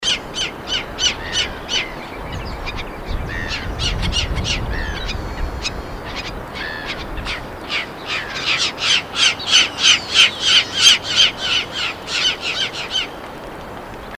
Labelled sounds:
Chimango Caracara (Milvago chimango)
- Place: Laguna El Peral, Chile
- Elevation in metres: 10
- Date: 2008-10-04 16:30